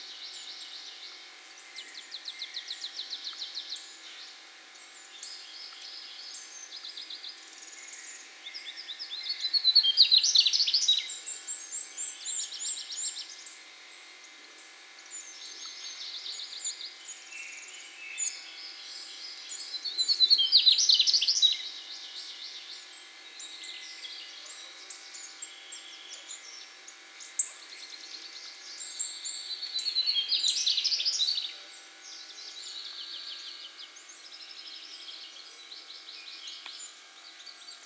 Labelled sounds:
Mugimaki Flycatcher (Ficedula mugimaki)
- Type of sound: song